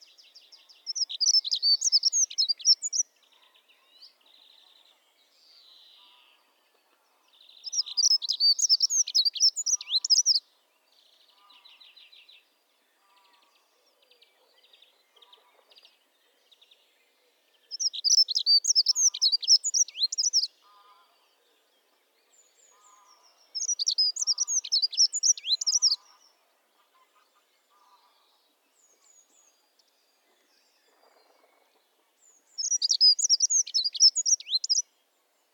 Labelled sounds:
Dunnock (Prunella modularis)
- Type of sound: song
- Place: Hässlö, Västerås, Sweden
- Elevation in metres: 10
- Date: 2015-05-16 04:37
- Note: Song from a bird in the top of a dry tree. Clear and cold weather, 0-5 degrees